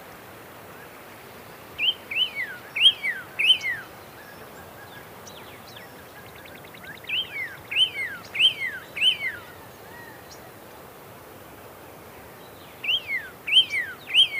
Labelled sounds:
Pyrrhuloxia (Cardinalis sinuatus)
- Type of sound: song